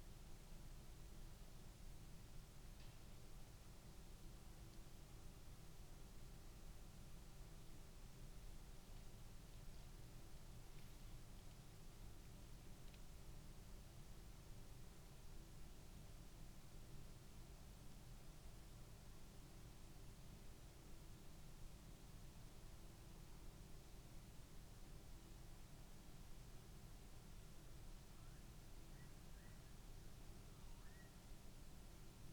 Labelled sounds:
Tawny Owl (Strix aluco)